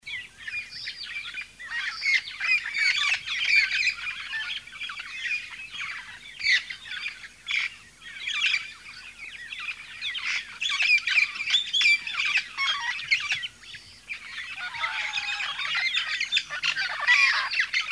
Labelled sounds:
Red-lored Amazon (Amazona autumnalis)
- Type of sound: call
- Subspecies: lilacina
- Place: Santa Elena: Las Balsas, Ecuador
- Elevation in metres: 71
- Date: 2018-04-28 06:10